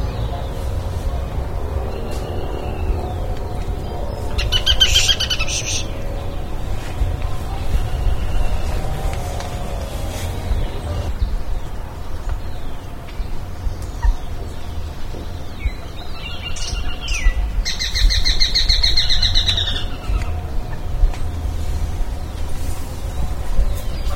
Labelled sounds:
Silvery-throated Spinetail (Synallaxis subpudica)
- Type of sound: song